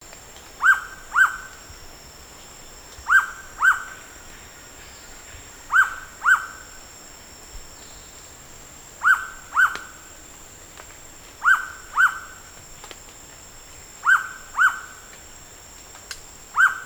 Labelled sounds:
Hooded Pitta (Pitta sordida)
- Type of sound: song
- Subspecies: mulleri
- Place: Berbak NP area (loc.1), Sumatra, Indonesia
- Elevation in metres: 10
- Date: 2014-08-13 08:10